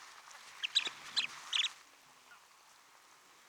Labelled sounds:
Curlew Sandpiper (Calidris ferruginea)
- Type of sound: flight call, taking off
- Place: Durgun, Khovd, Mongolia
- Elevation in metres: 1200
- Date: 2022-09-03 09:00